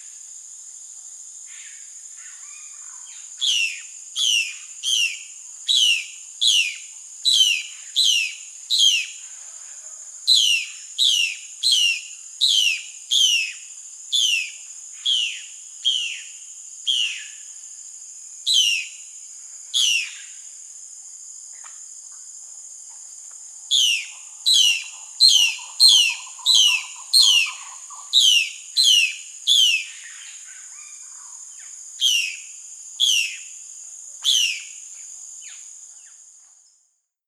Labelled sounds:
Violaceous Jay (Cyanocorax violaceus)
- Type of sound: call